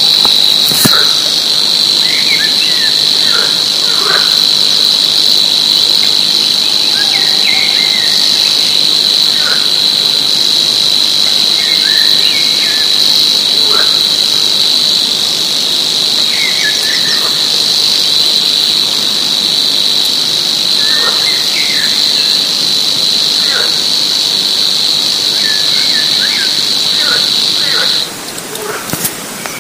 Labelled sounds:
Savi's Warbler (Locustella luscinioides)
- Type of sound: song